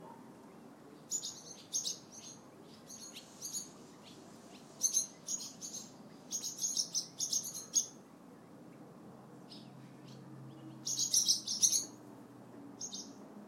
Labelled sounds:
Barn Swallow (Hirundo rustica)
- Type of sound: alarm call, flight call
- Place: Santa María Ahuacatitlán, Cuernavaca, Morelos, Mexico
- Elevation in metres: 2000
- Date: 2015-09-13 13:56
- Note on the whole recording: Juveniles y adultos volando alrededor de la casa en donde han anidado en el techo de una terraza. Alarmados por la presencia del grabador. Barrio suburbano al norte de la ciudad de Cuernavaca. Grabadora utilizada: Sony PCM-M10 con los micrófonos integrados